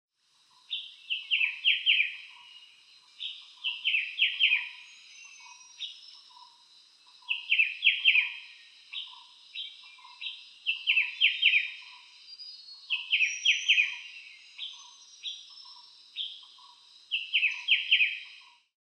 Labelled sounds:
Blyth's Shrike-babbler (Pteruthius aeralatus)
- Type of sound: song
- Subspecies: cameranoi
- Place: Telecom loop. Fraser's Hill (Bukit Fraser), Pahang, Malaysia
- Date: 2014-05-25 10:30